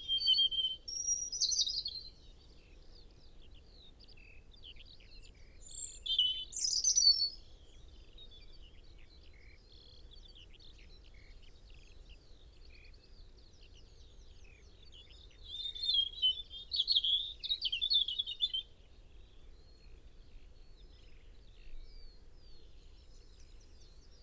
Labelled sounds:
European Robin (Erithacus rubecula)
- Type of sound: song